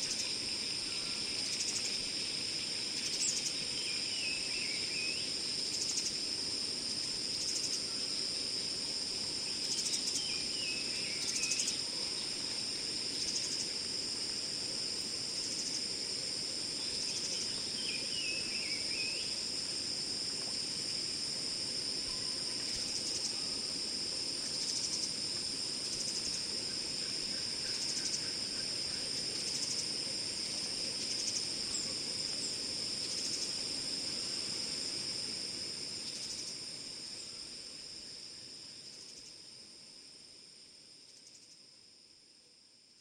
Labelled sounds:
Bates's Sunbird (Cinnyris batesi)
- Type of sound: call